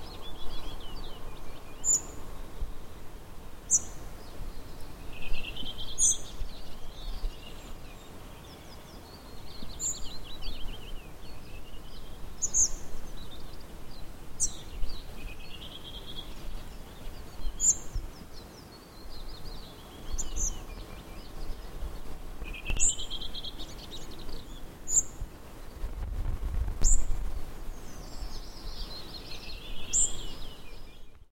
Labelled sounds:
Spotted Flycatcher (Muscicapa striata)
- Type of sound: song